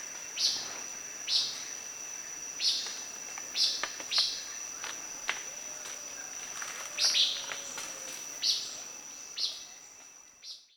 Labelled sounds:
Moustached Babbler (Malacopteron magnirostre)
- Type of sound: alarm call